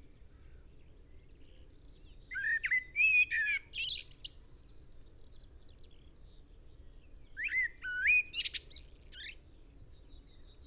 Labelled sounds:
Common Blackbird (Turdus merula)
- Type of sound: song